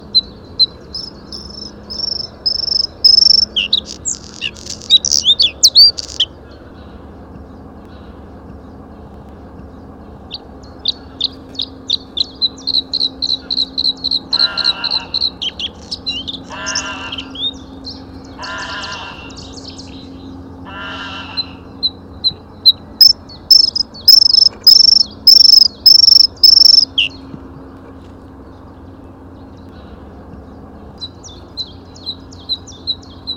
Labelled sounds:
Bluethroat (Luscinia svecica)
- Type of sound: song
- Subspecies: cyanecula
- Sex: male
- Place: Lexmond, Vijfheerenlanden, Utrecht, Netherlands
- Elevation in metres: 0
- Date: 2022-03-27 9:30